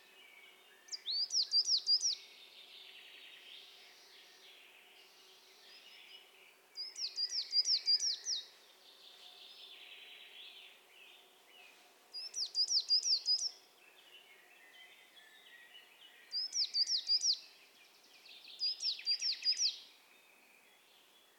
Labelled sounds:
Coal Tit (Periparus ater)
- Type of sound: song
- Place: Arrondissement de Saint-Claude (near Longchaumois), Jura, Bourgogne-Franche-Comté, France
- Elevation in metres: 900
- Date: 2022-05-31 20:00